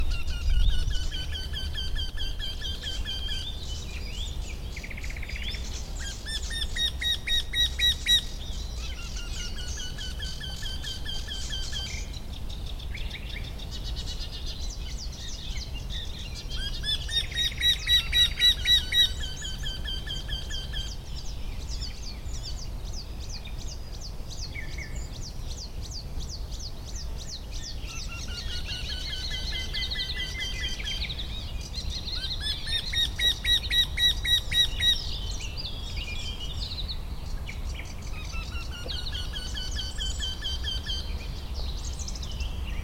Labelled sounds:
Eurasian Wryneck (Jynx torquilla)
- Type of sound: song
- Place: Hate, Slovakia
- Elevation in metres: 147
- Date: 2012-05-05 8:36
- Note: Probably the male and female duet